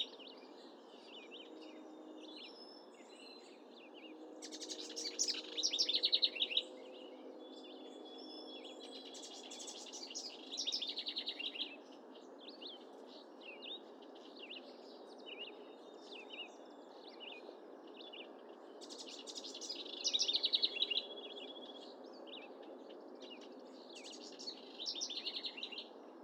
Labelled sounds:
House Wren (Troglodytes aedon)